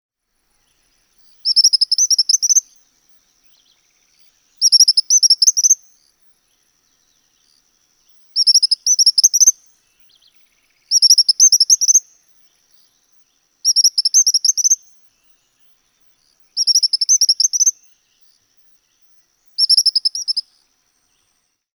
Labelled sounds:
Tropical Kingbird (Tyrannus melancholicus)
- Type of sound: Dawnsong
- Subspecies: melancholicus
- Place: Wildsumaco, 5km NW Guagua Sumaco, Napo, Ecuador
- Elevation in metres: 1450
- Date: 2011-02-11 6:15
- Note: Recorded from roadside